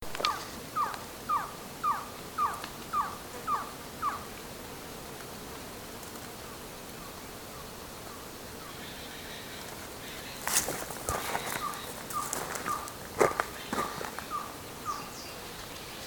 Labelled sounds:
Mountain Trogon (Trogon mexicanus)
- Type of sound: song
- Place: Pantin, Alta Verapaz, Guatemala
- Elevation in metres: 1700
- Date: 2016-05-14 15:30